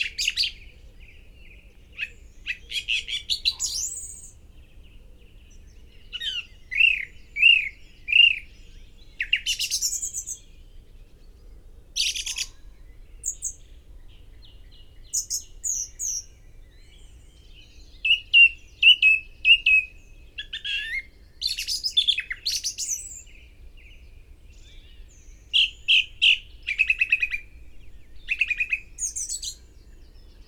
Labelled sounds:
Song Thrush (Turdus philomelos)
- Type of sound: song